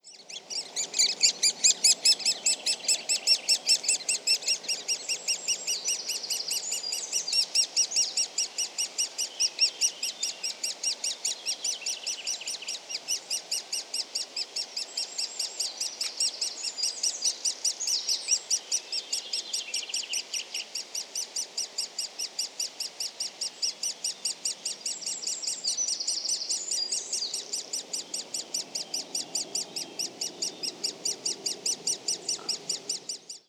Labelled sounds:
Great Spotted Woodpecker (Dendrocopos major)
- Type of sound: begging call
- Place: Varen, Tarn-et-Garonne, Occitanie, France
- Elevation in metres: 240
- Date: 2020-05-19 08:15
- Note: Calling from the nest. High-pass filtered (1000Hz, 6dB)